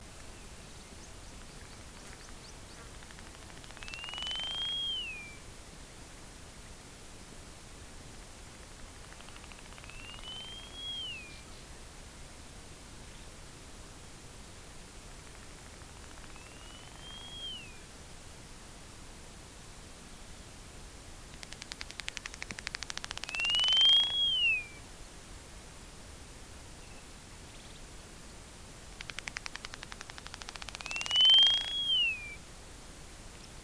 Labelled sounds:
Cape Clapper Lark (Mirafra apiata)
- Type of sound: flight call, song
- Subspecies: marjoriae
- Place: Overberg DC, Overberg District Municipality, Western Cape, South Africa
- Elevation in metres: 10
- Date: 2014-09-23 12:30
- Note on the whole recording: Displaying bird in low coastal fynbos in De Hoop Nature Reserve